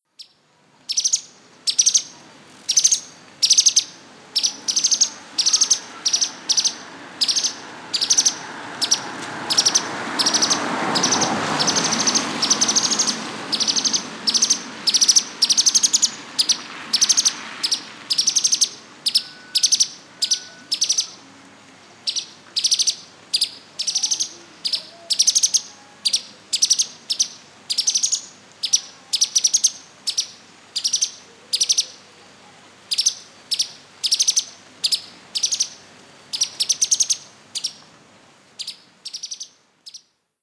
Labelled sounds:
Streaked Spiderhunter (Arachnothera magna)
- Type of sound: call
- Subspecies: pagodarum
- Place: Bukit Fraser, Raub, Pahang, Malaysia
- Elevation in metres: 1300
- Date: 2014-12-23 11:00